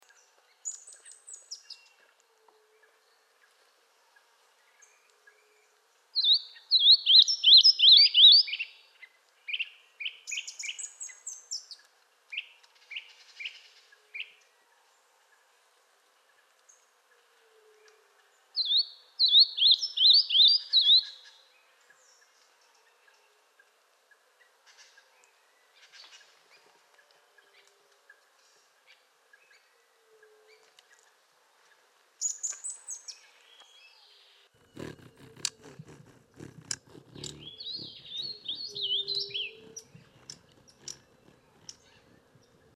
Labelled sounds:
Cinnamon Hummingbird (Amazilia rutila)
- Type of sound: call
- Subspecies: diluta
- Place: Pichilingue Road, Sinaloa, Mexico
- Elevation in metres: 200
- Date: 2019-04-18 08:38
- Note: high-pitched interactions three times, then, interval shortened, close hovering bird with lower chips after 0:34, not necessarily the same bird